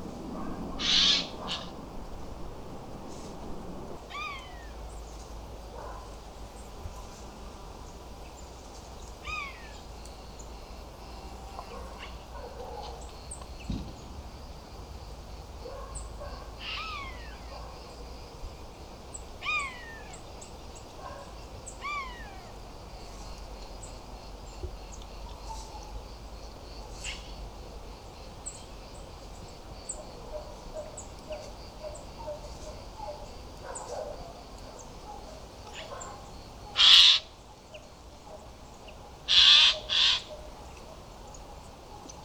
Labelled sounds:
Eurasian Jay (Garrulus glandarius)